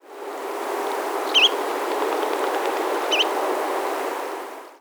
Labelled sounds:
Spotted Redshank (Tringa erythropus)
- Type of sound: flight call
- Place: Gmina Rydzyna (near Dąbcze), leszczyński, wielkopolskie, Poland
- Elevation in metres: 90
- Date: 2019-08-19 11:50
- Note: Water reservoir, high pass filter 300 Hz 48 dB, ZOOM H1n